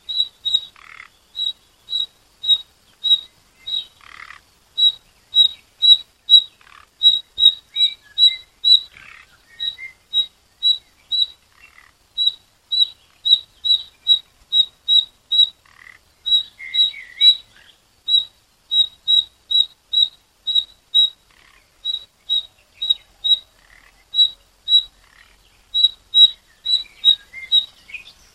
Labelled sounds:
Common Nightingale (Luscinia megarhynchos)
- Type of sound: call